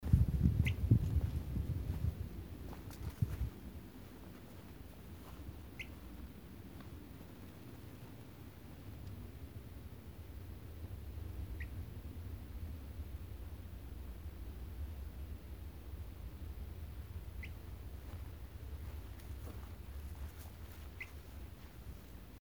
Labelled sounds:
White-tailed Shrike-Tyrant (Agriornis albicauda)
- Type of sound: call, song
- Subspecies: pollens
- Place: Andes (near Llacao), Cuenca, Azuay, Ecuador
- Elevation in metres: 2500
- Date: 2019-10-12 09:30